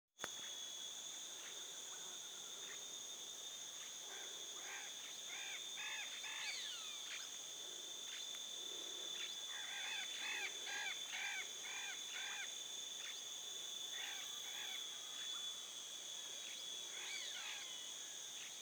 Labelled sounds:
Blue-headed Macaw (Primolius couloni)
- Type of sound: song
- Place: Boca do Acre, State of Amazonas, Brazil
- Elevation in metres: 180
- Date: 2016-08-20 07:00
- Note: This sound was recorded in "Seringal Talismã" (Talismâ locality), right bank of the Juruá River in catle pasture